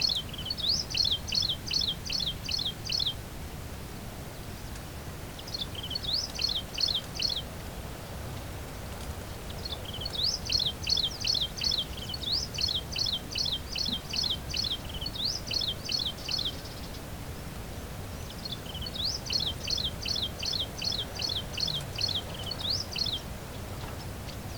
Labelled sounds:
Jungle Prinia (Prinia sylvatica)
- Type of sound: song